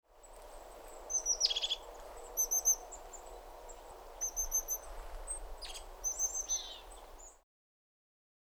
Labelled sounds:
European Crested Tit (Lophophanes cristatus)
- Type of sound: call
- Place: Gmina Lipowiec Kościelny, mławski, mazowieckie, Poland
- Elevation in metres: 160
- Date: 2017-01-16 11:00